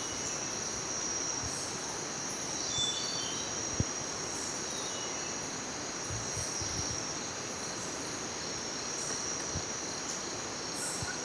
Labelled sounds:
Black-headed Antthrush (Formicarius nigricapillus)
- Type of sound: song